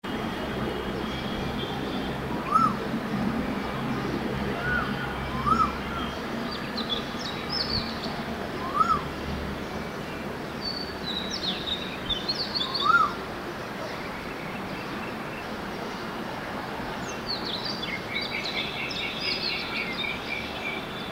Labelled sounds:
Asian Koel (Eudynamys scolopaceus)
- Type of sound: song
- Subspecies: scolopaceus
- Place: Shapura House, Bani Park, Jaipur, Rajastan, India
- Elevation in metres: 200
- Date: 2011-03-08
- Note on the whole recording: Heard these every morning from the rooftop here, sorry about the car horn